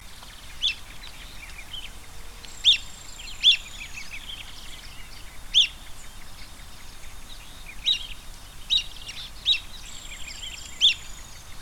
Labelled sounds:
Bran-colored Flycatcher (Myiophobus fasciatus)
- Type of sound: dawn song
- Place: Arraial do Cabo, Rio de Janeiro, Brazil
- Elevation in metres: 0
- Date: 2004-07-27 07:30
- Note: ID certainty 100%. (Archiv. tape 324 side B track 28 seq. A)